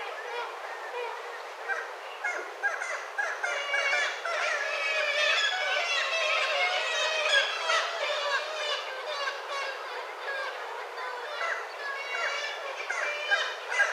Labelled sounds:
Black-legged Kittiwake (Rissa tridactyla)